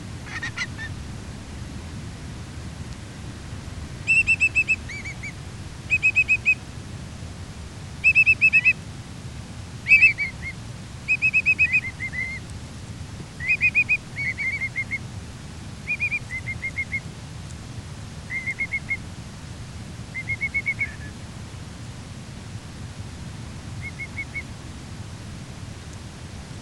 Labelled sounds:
Eurasian Whimbrel (Numenius phaeopus)
- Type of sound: nocturnal flight call